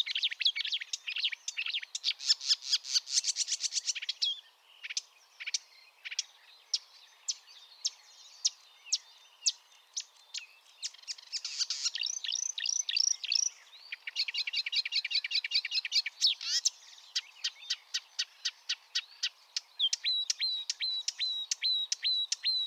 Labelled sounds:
Marsh Warbler (Acrocephalus palustris)
- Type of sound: song